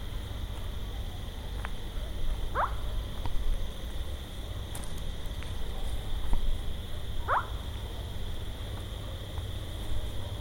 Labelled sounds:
Indian Scops Owl (Otus bakkamoena)